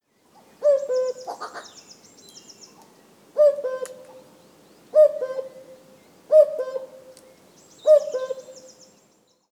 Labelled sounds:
Common Cuckoo (Cuculus canorus)
- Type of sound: song
- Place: Milhars, Tarn, Occitanie, France
- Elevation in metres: 380
- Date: 2021-04-25 07:55